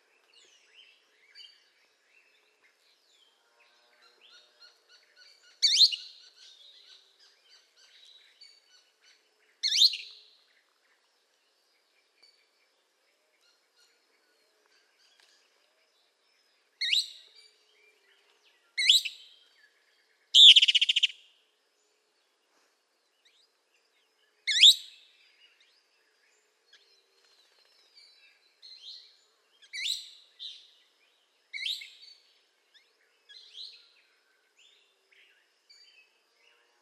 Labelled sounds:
Thick-billed Kingbird (Tyrannus crassirostris)
- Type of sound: call